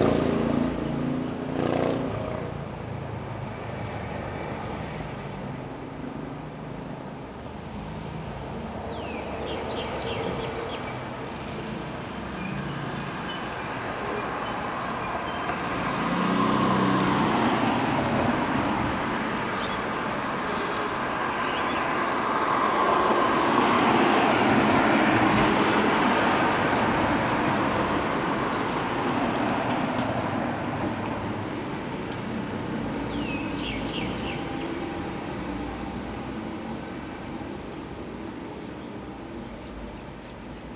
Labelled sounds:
Common Myna (Acridotheres tristis)